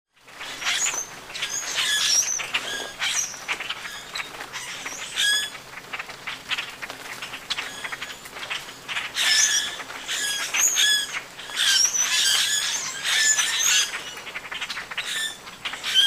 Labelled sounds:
Common Grackle (Quiscalus quiscula)
- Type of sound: call, flight call
- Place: River Lakes Conservation Area near Viera, Brevard Co, Florida, United States
- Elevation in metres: 0
- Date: 2018-11-22 09:03
- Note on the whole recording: hundreds streaming through trees